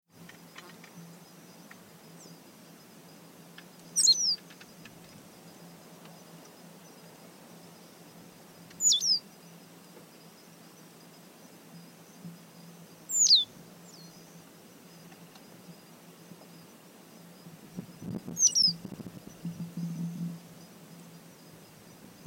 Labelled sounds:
Chestnut Seedeater (Sporophila cinnamomea)
- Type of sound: call
- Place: Bom Jardim da Serra, Santa Catarina, Brazil
- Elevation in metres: 1400
- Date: 2009-12-03